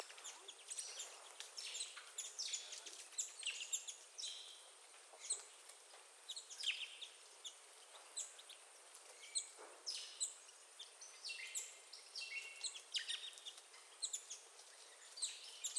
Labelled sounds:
Strong-billed Honeyeater (Melithreptus validirostris)
- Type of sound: call
- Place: Edgar Dam Campground, Southwest, Derwent Valley Council, Tasmania, Australia
- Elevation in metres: 320
- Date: 2023-04-14 14:00